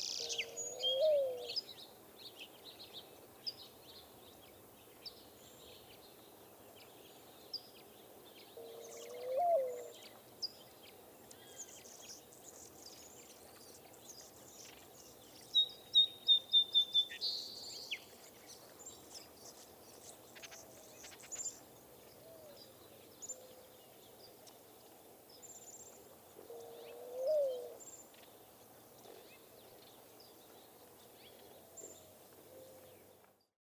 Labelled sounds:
Mourning Dove (Zenaida macroura)
- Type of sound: song